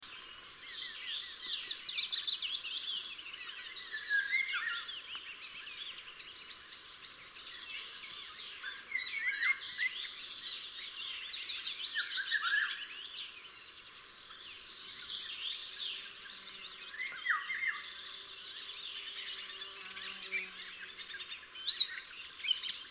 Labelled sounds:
Eurasian Golden Oriole (Oriolus oriolus)
- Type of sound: song
- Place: Kråks skjutfält, Karlsborg, Västergötland, Sweden
- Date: 2008-05-31